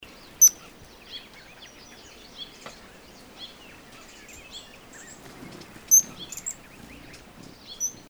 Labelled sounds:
Blue-throated Mountaingem (Lampornis clemenciae)
- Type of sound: call
- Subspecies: bessophilus
- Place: Portal, Arizona, United States
- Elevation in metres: 1400
- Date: 2011-05-12 13:38
- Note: regular seep calls in flight, one little chatter